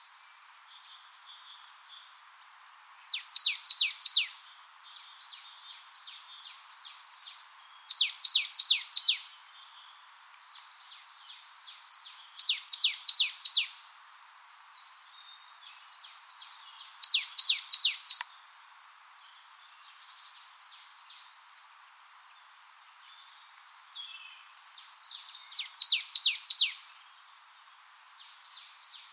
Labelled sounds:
Marsh Tit (Poecile palustris)
- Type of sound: song